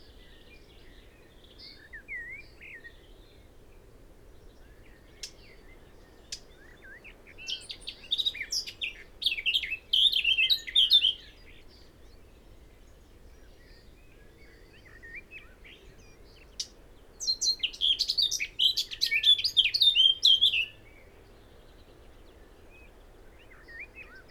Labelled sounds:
Eurasian Blackcap (Sylvia atricapilla)